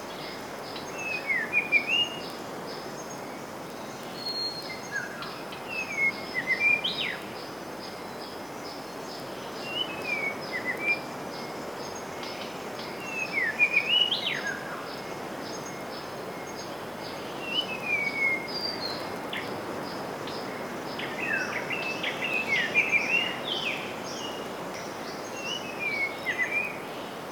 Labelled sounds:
White-vented Shama (Copsychus niger)